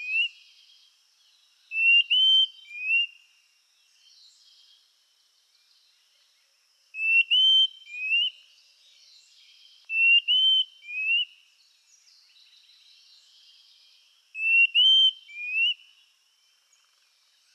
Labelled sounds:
Greater Pewee (Contopus pertinax)